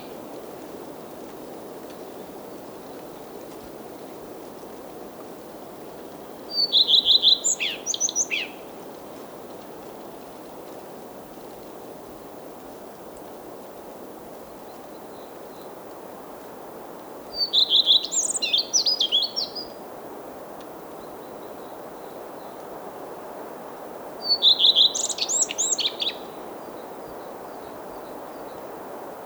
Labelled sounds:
Common Redstart (Phoenicurus phoenicurus)
- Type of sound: song